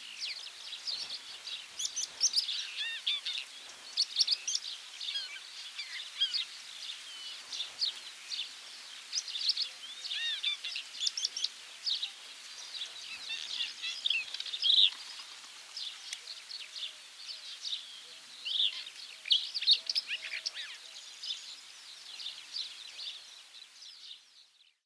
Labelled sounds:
Crested Lark (Galerida cristata)